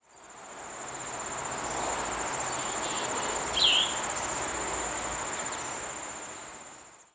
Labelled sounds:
Plumbeous Vireo (Vireo plumbeus)
- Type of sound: song
- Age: adult
- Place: Apple Valley Rd - east side, Boulder Cty, Colorado, United States
- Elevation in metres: 1600
- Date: 2020-08-11 10:17
- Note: bird only sang once in over a minute of observation, Ponderosa Pine half-way up